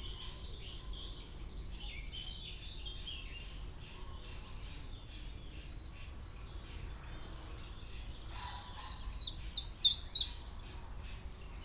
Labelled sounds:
Common Chiffchaff (Phylloscopus collybita)
- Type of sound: song